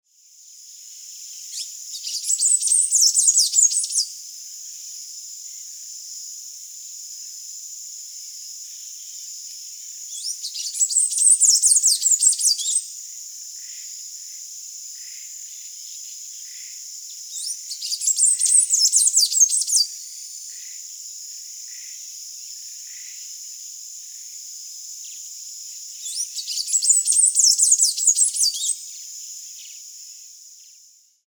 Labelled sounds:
Palm Tanager (Thraupis palmarum)
- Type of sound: song
- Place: Estancia Caparu, Lagunitas, Santa Cruz, Bolivia
- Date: 2006-10-02